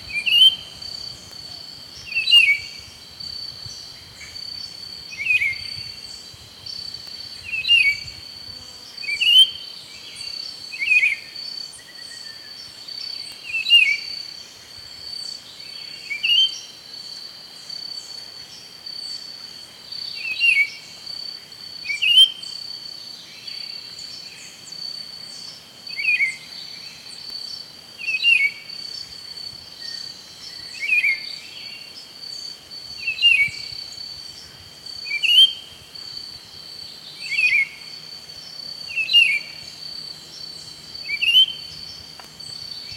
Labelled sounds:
Buff-throated Saltator (Saltator maximus)
- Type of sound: song